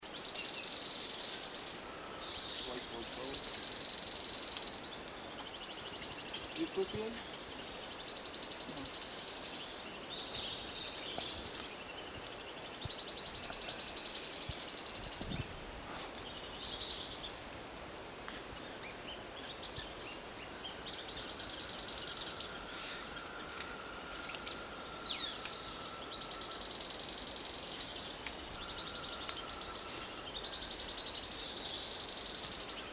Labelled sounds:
Plain Xenops (Xenops minutus)
- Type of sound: call
- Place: Western Darien, trail to La Marea, Panama
- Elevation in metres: 100
- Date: 2009-01-19
- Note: An unseen bird moving with a pair of Dot-winged Antwren in the background. Ided by Euclides Campos